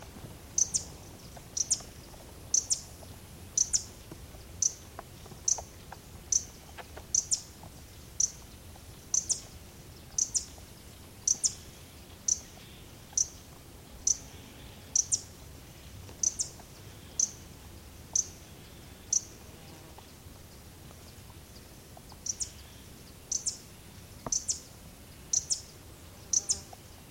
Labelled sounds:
Lesser Violetear (Colibri cyanotus)
- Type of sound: call
- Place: Tena, Laguna de pedro palo, Cundinamarca, Colombia
- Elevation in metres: 2000
- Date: 2005-08-21 15:11
- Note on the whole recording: Reclamos